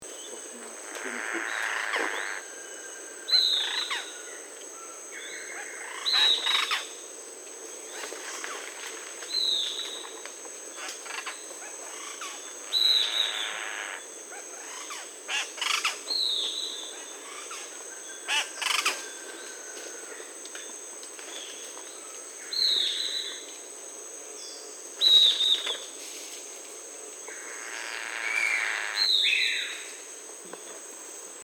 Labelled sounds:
Black-bellied Cuckoo (Piaya melanogaster)
- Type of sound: call
- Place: Cristalino Jungle Lodge, MT, Brazil
- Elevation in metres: 250
- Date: 2009-09-30 11:00